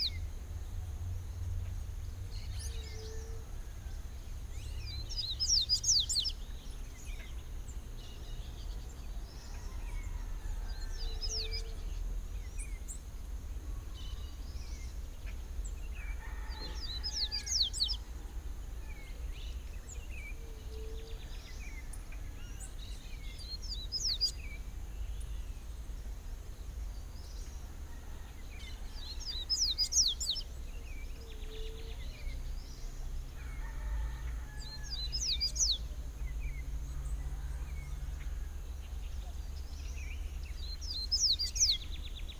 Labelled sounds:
Yellow-bellied Seedeater (Sporophila nigricollis)
- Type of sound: song